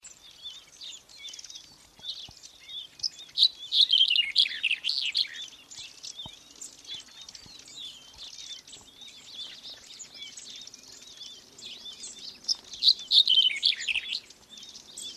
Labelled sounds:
Red-headed Bunting (Emberiza bruniceps)
- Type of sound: call, song
- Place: Shahrud, Semnan Province, Iran
- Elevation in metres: 1400
- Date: 2019-04-30 08:00